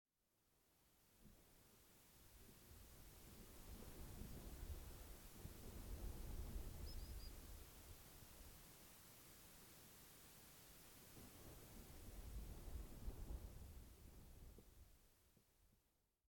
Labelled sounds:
Common Sandpiper (Actitis hypoleucos)
- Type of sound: nocturnal flight call
- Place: Rùm, Highland Council, Scotland, United Kingdom
- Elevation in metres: 10
- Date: 2023-04-29 00:02